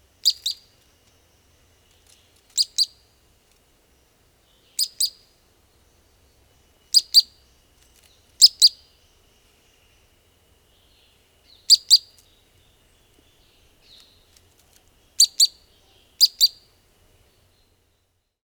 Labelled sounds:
Scaled Antbird (Drymophila squamata)
- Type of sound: call